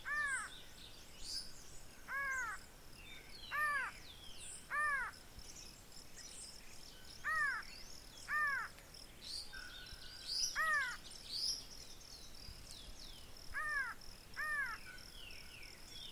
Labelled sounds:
Variable Antshrike (Thamnophilus caerulescens)
- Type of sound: call
- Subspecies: caerulescens
- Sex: male
- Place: Rio Bonito de Baixo - Nova Friburgo - RJ, Brazil
- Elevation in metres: 850
- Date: 2016-09-16 13:00